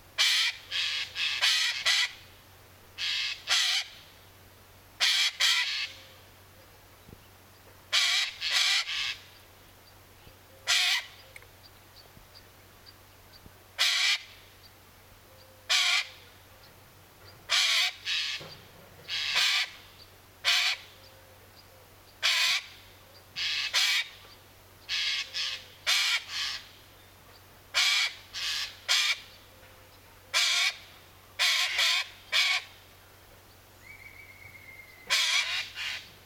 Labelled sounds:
Eurasian Jay (Garrulus glandarius)